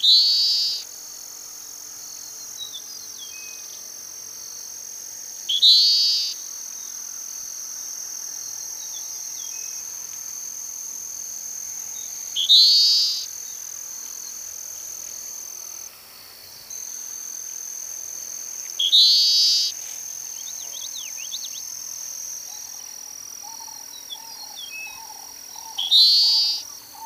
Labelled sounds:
Seaside Sparrow (Ammospiza maritima)
- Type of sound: song